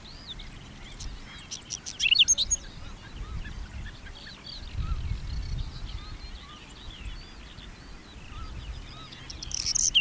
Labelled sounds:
Whinchat (Saxicola rubetra)
- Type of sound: song